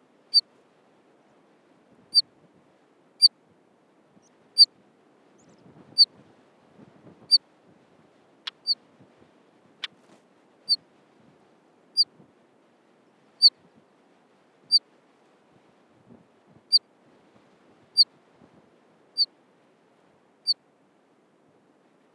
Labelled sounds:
Northern Wheatear (Oenanthe oenanthe)
- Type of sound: call